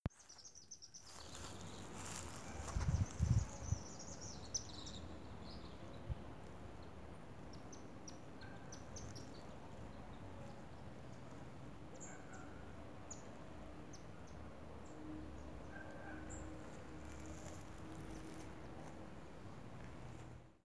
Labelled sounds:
Sick's Swift (Chaetura meridionalis)
- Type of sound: flight call
- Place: Posadas, Capital, Misiónes, Argentina
- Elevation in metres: 130
- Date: 2016-10-09 13:00
- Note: 3 individuos registrados vocalizando mientras sobrevolaban a baja altura volando en círculos sobre mi casa